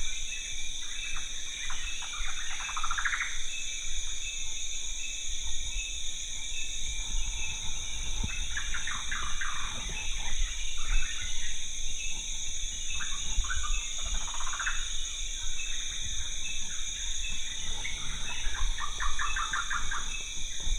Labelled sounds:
Western Nicator (Nicator chloris)
- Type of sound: call